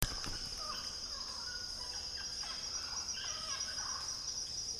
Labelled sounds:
Southern Mealy Amazon (Amazona farinosa)
- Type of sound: call
- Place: Explorer's Inn, Tambopata, Peru
- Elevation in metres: 100